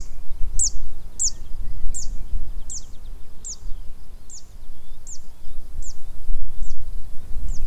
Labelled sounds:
Zitting Cisticola (Cisticola juncidis)
- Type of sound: song
- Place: Genêts, Manche, Normandy, France
- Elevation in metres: 10
- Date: 2020-05-13 09:00
- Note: En bordure de roselière